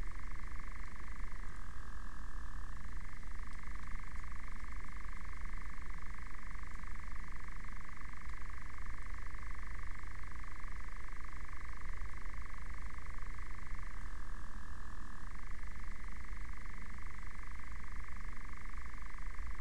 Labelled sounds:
European Nightjar (Caprimulgus europaeus)
- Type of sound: song